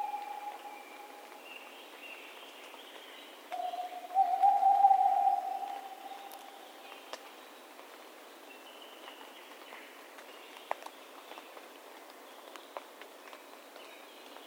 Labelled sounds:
Tawny Owl (Strix aluco)
- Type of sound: song